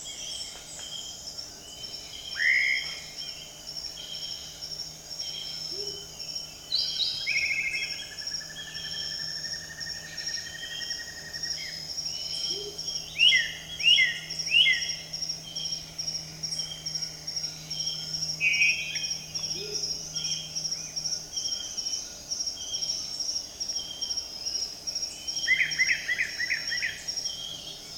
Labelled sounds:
Lawrence's Thrush (Turdus lawrencii)